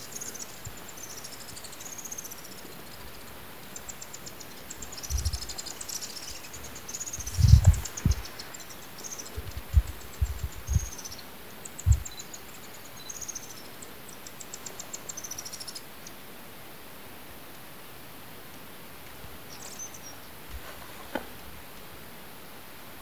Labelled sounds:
Blue-bearded Helmetcrest (Oxypogon cyanolaemus)
- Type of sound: flight call